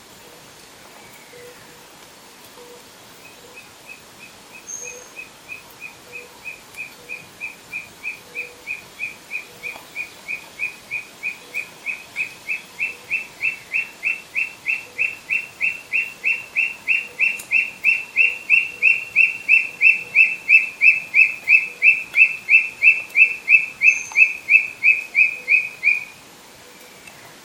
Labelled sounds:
Rusty-breasted Nunlet (Nonnula rubecula)
- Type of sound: song
- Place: Taquaral de Goiás, Taquaral de Goiás, Goiás, Brazil
- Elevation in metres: 750
- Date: 2022-03-03 10:22